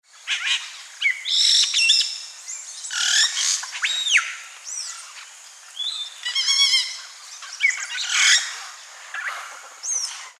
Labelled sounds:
Yellow-rumped Cacique (Cacicus cela)
- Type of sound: alarm call
- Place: Leticia, Amazonas, Colombia
- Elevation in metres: 90
- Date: 2016-09-03 10:00